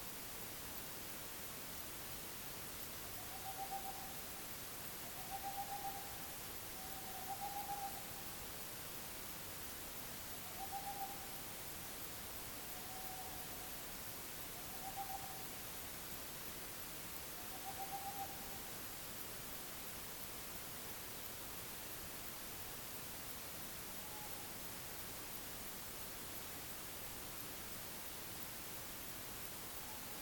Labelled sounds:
Boreal Owl (Aegolius funereus)